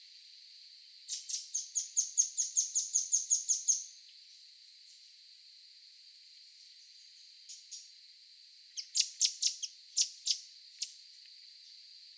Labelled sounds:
Velvet-fronted Nuthatch (Sitta frontalis)
- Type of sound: call
- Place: Narra, Palawan, Mount Victoria, Philippines
- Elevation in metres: 1345
- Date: 2016-05-13 08:30